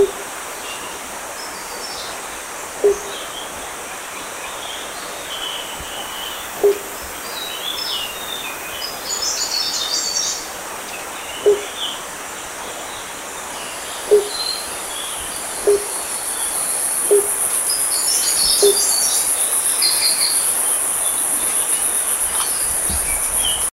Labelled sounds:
Short-legged Ground Roller (Brachypteracias leptosomus)
- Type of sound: song